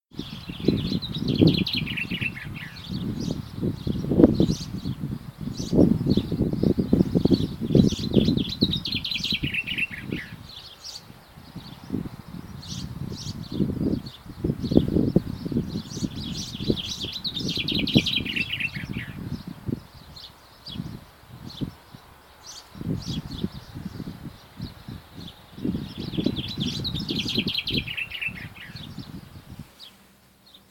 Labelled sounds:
Common Chaffinch (Fringilla coelebs)
- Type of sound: song
- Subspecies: moreletti
- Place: Terceira, Açores, Portugal
- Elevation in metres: 320
- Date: 2016-07-02 15:00